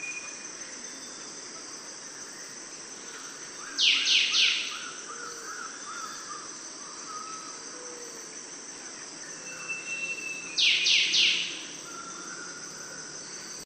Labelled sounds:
Sooty Thicket Fantail (Rhipidura threnothorax)
- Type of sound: song